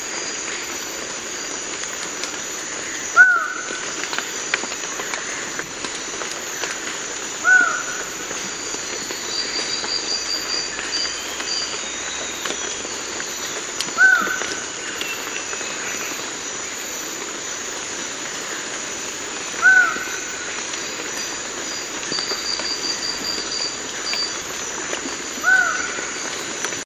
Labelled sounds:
Twelve-wired Bird-of-paradise (Seleucidis melanoleucus)
- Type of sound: call